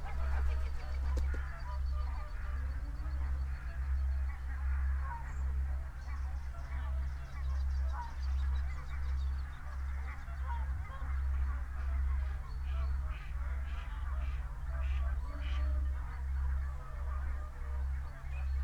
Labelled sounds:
Barnacle Goose (Branta leucopsis)